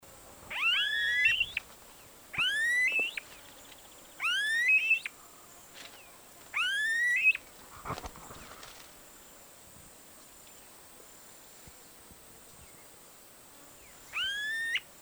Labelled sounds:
Smooth-billed Ani (Crotophaga ani)
- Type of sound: alarm call
- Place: Estancia Pajaro Blanco, Alejandra, San Javier, Santa Fe, Argentina
- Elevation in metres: 70
- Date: 2010-03-21 13:00